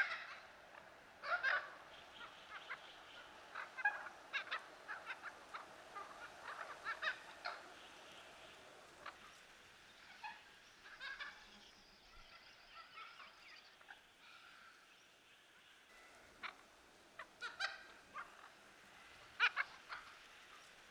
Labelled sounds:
Maroon-fronted Parrot (Rhynchopsitta terrisi)
- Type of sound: call